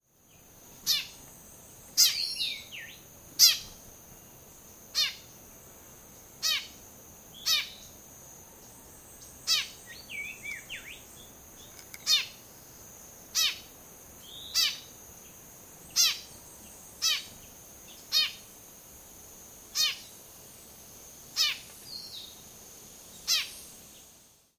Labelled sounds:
Visayan Blue Fantail (Rhipidura samarensis)
- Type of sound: call
- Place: Ecotrail HQ, Samar Isl. NP, Eastern Visayas, Philippines
- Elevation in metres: 200
- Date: 2016-03-17 12:10